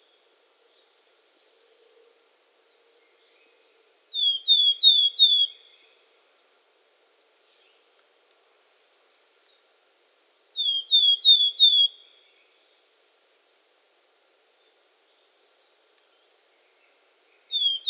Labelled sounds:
Willow Tit (Poecile montanus)
- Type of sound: song